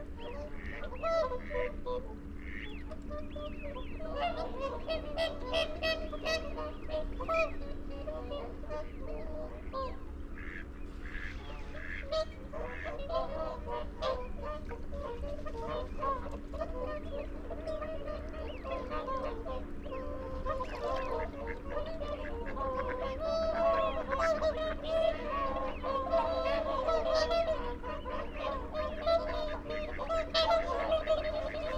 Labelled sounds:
Whooper Swan (Cygnus cygnus)